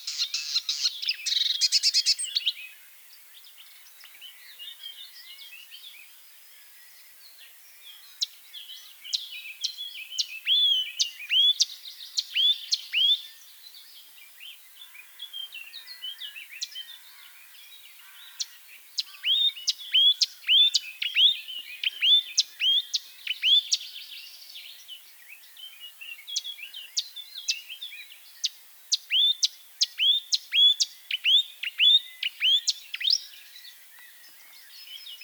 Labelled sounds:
Marsh Warbler (Acrocephalus palustris)